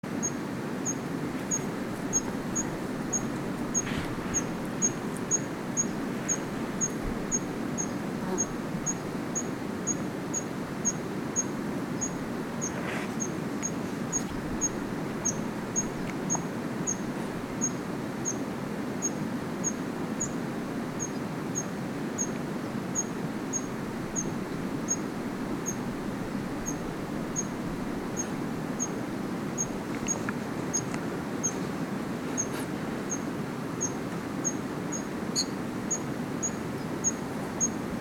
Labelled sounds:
Olive-backed Pipit (Anthus hodgsoni)
- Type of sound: alarm call, flight call
- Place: Momskiy Natsional'nyy Ulus, Sakha Republic, Russian Federation
- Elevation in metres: 1000
- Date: 2021-07-05 10:30